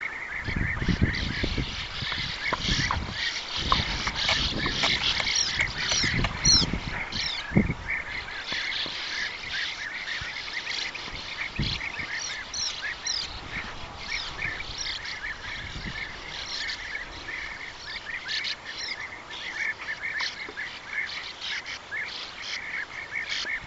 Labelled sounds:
Sand Martin (Riparia riparia)
- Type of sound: flight call
- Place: Stemasy, Russian Federation
- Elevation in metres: 110
- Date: 2012-07-26
- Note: a flock of swallows flying about 500 individuals on the sandy beach near the Sura of the colony. Shout everything and aedults and young